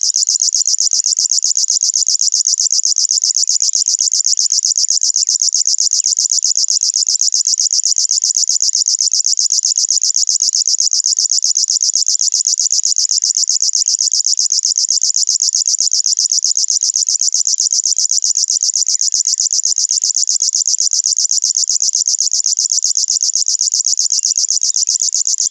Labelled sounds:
River Warbler (Locustella fluviatilis)
- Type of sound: song